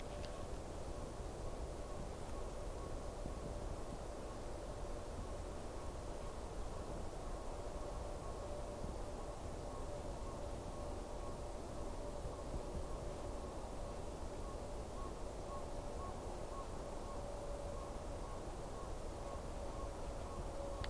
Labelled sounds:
Northern Saw-whet Owl (Aegolius acadicus)
- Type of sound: song
- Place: Fir Ridge Cemetery (near West Yellowstone), Gallatin County, Montana, United States
- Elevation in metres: 2100
- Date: 2015-03-10 05:30
- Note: Extremely faint song in response to tape playback. Pines, spruces, and firs adjacent to some open fields. Bird would not come closer